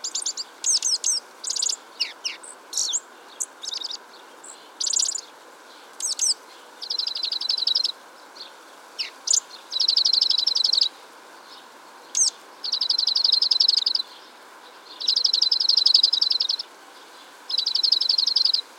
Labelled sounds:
Dark-eyed Junco (Junco hyemalis)
- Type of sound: song